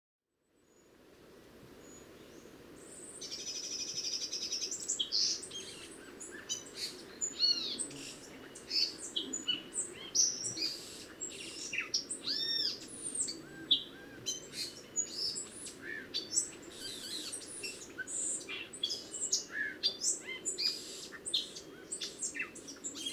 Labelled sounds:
Violaceous Euphonia (Euphonia violacea)
- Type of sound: song
- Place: Peperpot, Commewijne, Suriname
- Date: 2007-03-14